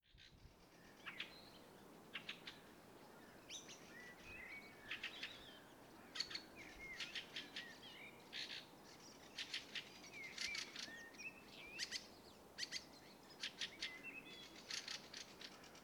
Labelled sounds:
Fieldfare (Turdus pilaris)
- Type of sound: song
- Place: Warszawa, Warszawa, mazowieckie, Poland
- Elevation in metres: 80
- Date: 2020-03-10 18:00
- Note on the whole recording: Singing from the scrub, middle storey, 3 m above the ground. Mozaik of scrub, grassland, riparian forest